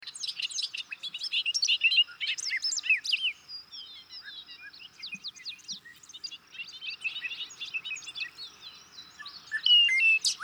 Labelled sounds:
Bobolink (Dolichonyx oryzivorus)
- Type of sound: song
- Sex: male
- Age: adult
- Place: Woodmont Orchard Hollis, Hillsborough County, New Hampshire, United States
- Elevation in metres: 120
- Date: 2020-06-12 10:00